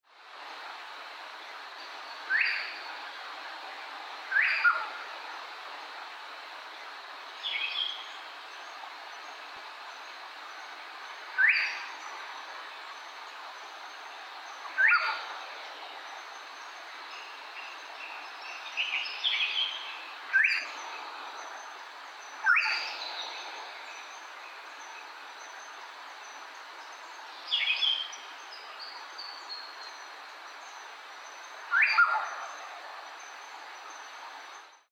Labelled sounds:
Green-headed Oriole (Oriolus chlorocephalus)
- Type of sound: call
- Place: Amani Mountain Reserve, Tanga, Tanzania
- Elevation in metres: 1650
- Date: 2011-11-05 07:52
- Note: Two adults calling and foraging in some tall trees bordering a stream